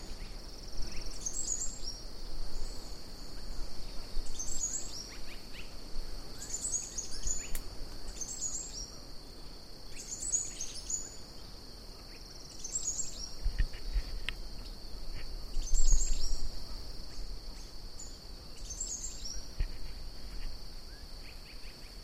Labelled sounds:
Black Sunbird (Leptocoma aspasia)
- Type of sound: call
- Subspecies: auriceps
- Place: Jalan Logging Besar, East Morotai, Morotai Island, North Maluku, Indonesia
- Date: 2014-07-03 10:24
- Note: Song ? Given by a female-type plumaged bird. in logged forest